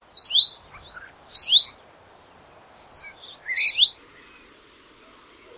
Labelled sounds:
Palestine Sunbird (Cinnyris osea)
- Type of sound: call
- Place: HaArava Region (near Eilat), Be'er Sheva, South District, Israel
- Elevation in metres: 10
- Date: 2009-02-26 07:00